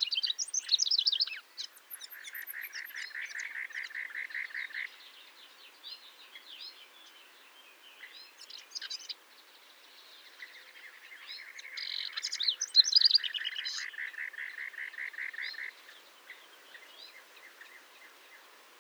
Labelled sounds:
House Wren (Troglodytes aedon)